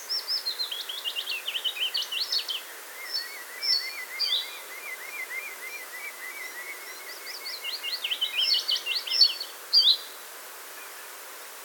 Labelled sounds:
Willow Warbler (Phylloscopus trochilus)
- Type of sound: song